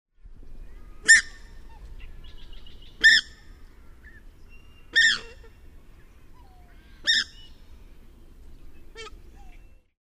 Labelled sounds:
Australasian Swamphen (Porphyrio melanotus)
- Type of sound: call
- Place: Murray Valley National Park--Gulpa Creek Reed Beds, New South Wales, Australia
- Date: 2023-10-15 16:00